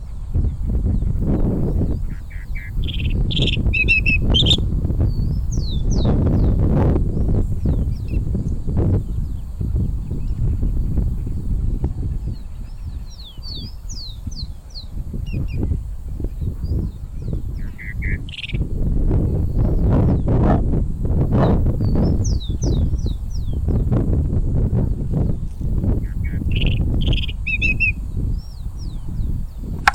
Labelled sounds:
White-banded Mockingbird (Mimus triurus)
- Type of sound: song
- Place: Campeche, Florianópolis, Santa Catarina state, Brazil
- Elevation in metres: 300
- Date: 2016-01-01 08:30